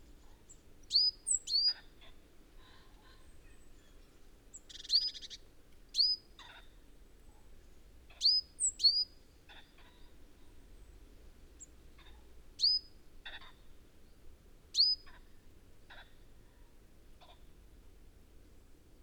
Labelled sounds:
Great Tit (Parus major)
- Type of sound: call